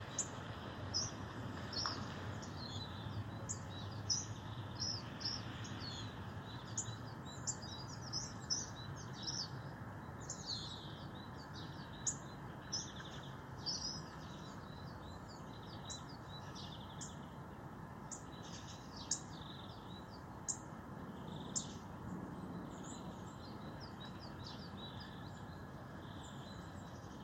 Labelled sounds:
Hawfinch (Coccothraustes coccothraustes)
- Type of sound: song
- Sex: male
- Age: adult
- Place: Stockholm, Stockholm Municipality, Stockholm County, Sweden
- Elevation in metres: 0
- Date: 2023-03-02 09:00